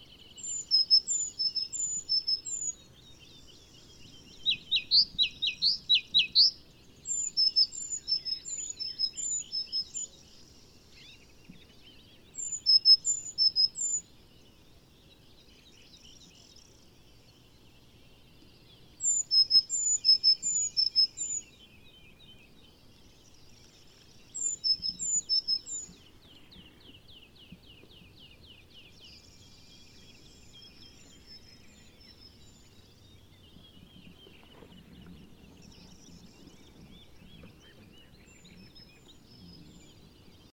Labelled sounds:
Great Tit (Parus major)
- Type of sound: song